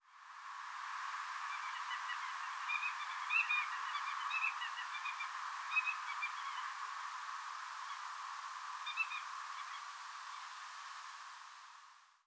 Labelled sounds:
Bar-tailed Godwit (Limosa lapponica)
- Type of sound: flight call, nocturnal flight call
- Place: Feuguerolles-Bully (Feuguerolles bourg), Calvados, Normandie, France
- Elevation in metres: 60
- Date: 2023-04-26 04:04